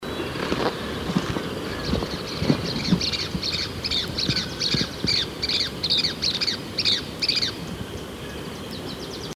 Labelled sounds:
Rufous-breasted Chat-Tyrant (Ochthoeca rufipectoralis)
- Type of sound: call
- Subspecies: obfuscata
- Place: Azuay: Sural 8 km SW Molleturo, Ecuador
- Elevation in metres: 2650
- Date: 1991-03-05 06:10